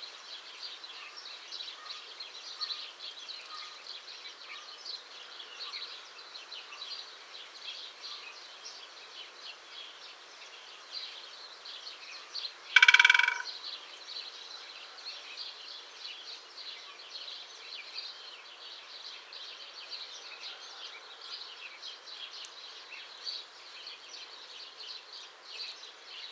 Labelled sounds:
Great Spotted Woodpecker (Dendrocopos major)
- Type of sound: drumming